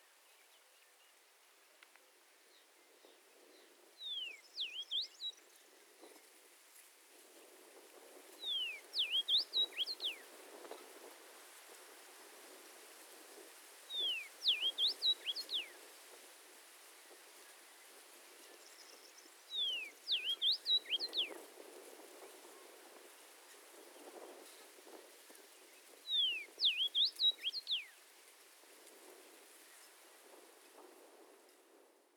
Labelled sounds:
Common Rosefinch (Carpodacus erythrinus)
- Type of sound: song
- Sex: male
- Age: adult
- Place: Gmina Góra (near Radosław), górowski, Dolnośląskie, Poland
- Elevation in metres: 80
- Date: 2020-05-22 18:00
- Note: Large meadows complex in small river valley with small red beds along the gravel road and with scattered willows. Recorder Zoom H1n. No edit. Windy